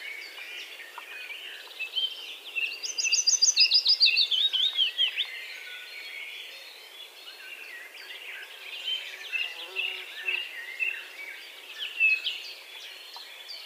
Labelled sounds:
Willow Warbler (Phylloscopus trochilus)
- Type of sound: song